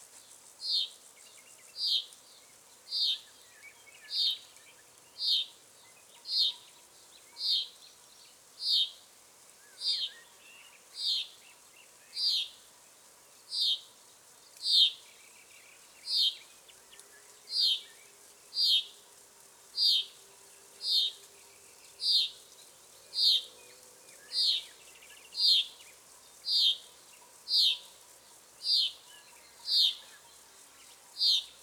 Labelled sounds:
Common Chaffinch (Fringilla coelebs)
- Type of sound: rain call